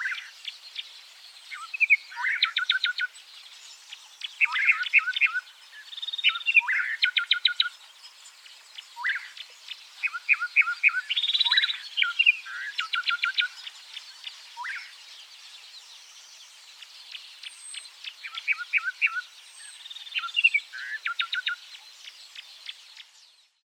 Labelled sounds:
Grey-capped Warbler (Eminia lepida)
- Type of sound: song